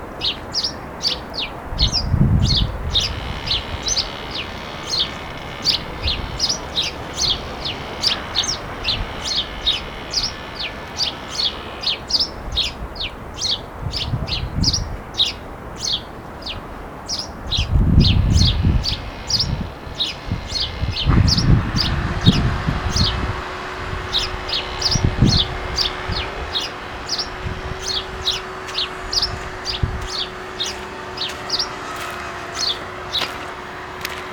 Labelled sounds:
House Sparrow (Passer domesticus)
- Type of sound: song